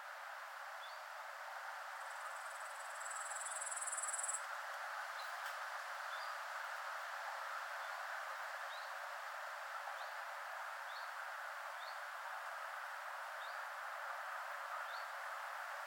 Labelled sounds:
Common Chiffchaff (Phylloscopus collybita)
- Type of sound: call